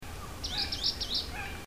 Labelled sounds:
Northern Tufted Flycatcher (Mitrephanes phaeocercus)
- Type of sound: song
- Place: Montitlán, Cuauhtémoc Municipality, Colima, Colima, Mexico
- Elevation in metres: 2000
- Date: 2021-04-18 10:00